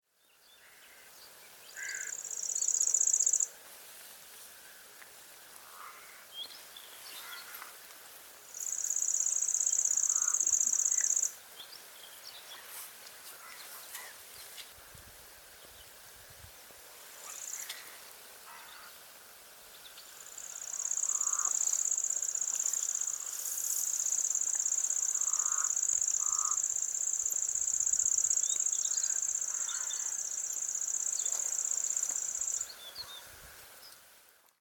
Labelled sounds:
Lanceolated Warbler (Locustella lanceolata)
- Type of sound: song
- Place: Kabansky District, Buryatia, Russian Federation
- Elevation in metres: 460
- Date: 2010-05-31 06:00